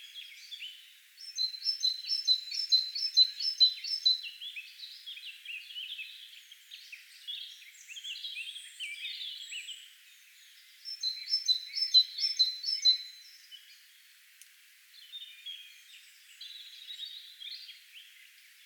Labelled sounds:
Great Tit (Parus major)
- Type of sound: song